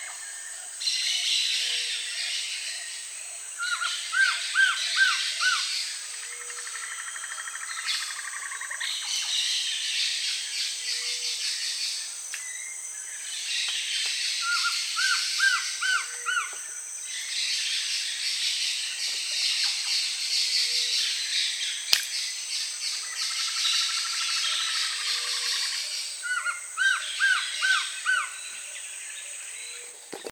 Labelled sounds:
Collared Trogon (Trogon collaris)
- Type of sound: song